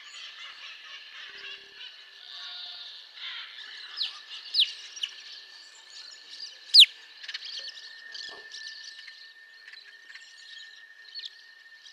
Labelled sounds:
Bolivian Blackbird (Oreopsar bolivianus)